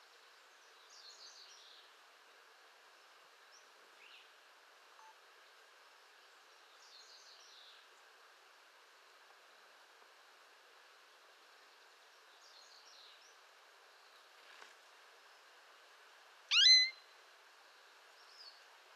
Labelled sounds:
Eared Quetzal (Euptilotis neoxenus)